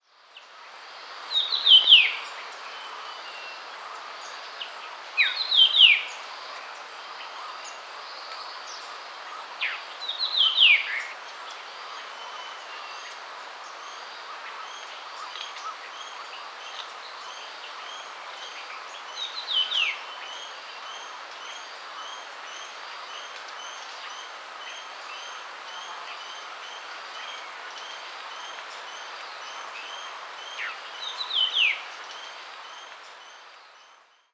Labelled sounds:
Grey-headed Parrotbill (Psittiparus gularis)
- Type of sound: song
- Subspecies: transfluvialis
- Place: Doi Lang West Slope, Doi Pha Hom Pok National Park, Fang, Chiang Mai, Thailand
- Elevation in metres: 1700
- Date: 2019-02-23 15:36
- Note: Interval between songs shortened to remove interfering Flavescent Bulbul